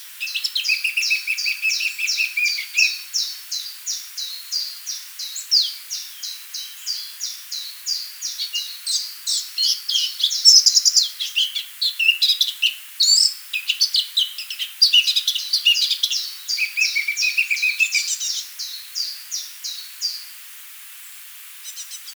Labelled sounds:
Eurasian Blackcap (Sylvia atricapilla)